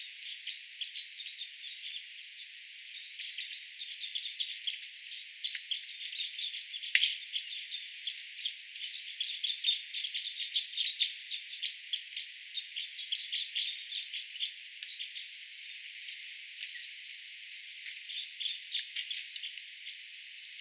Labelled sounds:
Red Crossbill (Loxia curvirostra)
- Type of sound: song